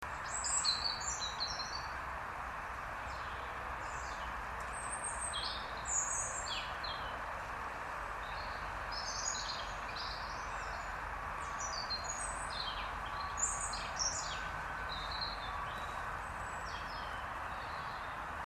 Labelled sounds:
European Robin (Erithacus rubecula)
- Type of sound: song
- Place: Genneper Parken, Eindhoven, Noord-Brabant, Netherlands
- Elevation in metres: 20
- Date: 2018-09-12 18:30